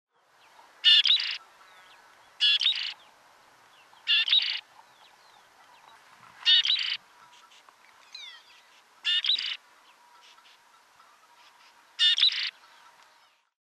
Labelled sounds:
Somali Fiscal (Lanius somalicus)
- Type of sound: song
- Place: South of Yabello, Ethiopia
- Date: 2015-12-15 11:00
- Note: ID certainty 90%. Limited white on secondaries, which should exclude Taita Fiscal